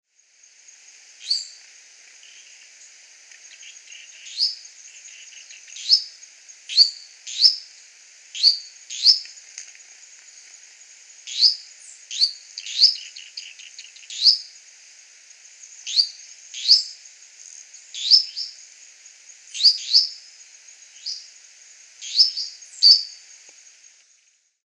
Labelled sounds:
Yellow-olive Flatbill (Tolmomyias sulphurescens)
- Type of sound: song
- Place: Santa Ines, San Rafael, Itapua, Paraguay
- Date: 2001-06-04